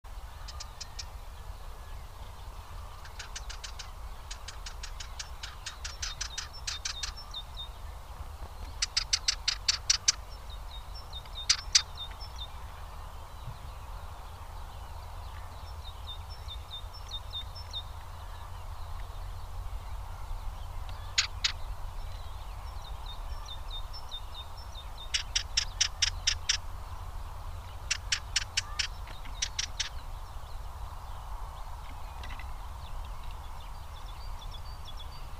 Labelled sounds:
Sardinian Warbler (Curruca melanocephala)
- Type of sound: call
- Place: espartinas, sevilla, andalucía, Spain
- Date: 2017-02-26
- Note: Grabado en un olivar avandonado cerca de otro que sí se trabaja